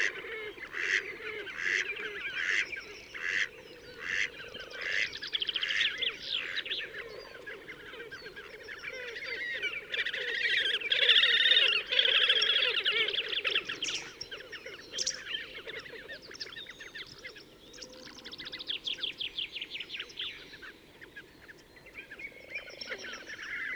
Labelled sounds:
Horned Grebe (Podiceps auritus)
- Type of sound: call, song
- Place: Sörmlandsleden etapp 4 - Tyresta by, Haninge Municipality, Stockholms län, Sweden
- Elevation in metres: 40
- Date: 2023-04-23 06:00